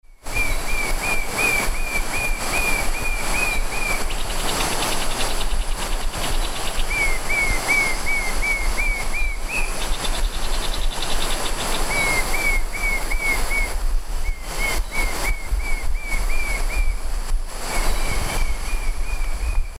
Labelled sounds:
Short-tailed Babbler (Pellorneum malaccense)
- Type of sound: call
- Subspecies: poliogenis
- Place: Ulu Senegang, Crocker Range NP, Keningau, Sabah, Borneo, Malaysia
- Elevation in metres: 550
- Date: 2013-07-07 13:00